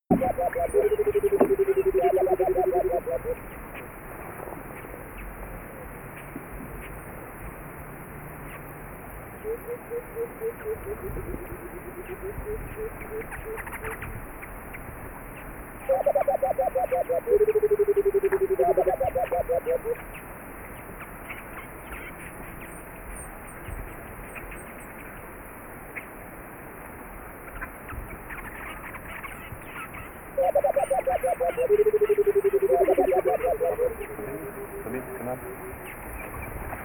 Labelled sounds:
White-browed Coucal (Centropus superciliosus)
- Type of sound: song
- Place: Kilombero river (sailing on the river), near Ifakara bridge, Ulanga, Morogoro Region, Tanzania
- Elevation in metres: 245
- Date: 2019-06-29 09:12
- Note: Volume increase applied using Audacity. Also, applied a an aggressive Stop band filter